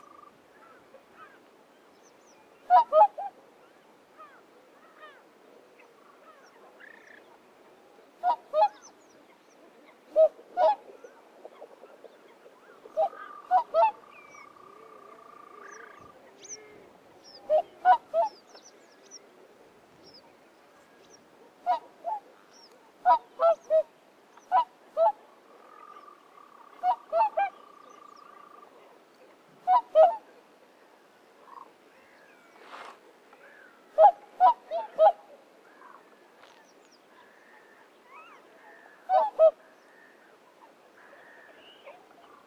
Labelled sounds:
Whooper Swan (Cygnus cygnus)
- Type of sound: call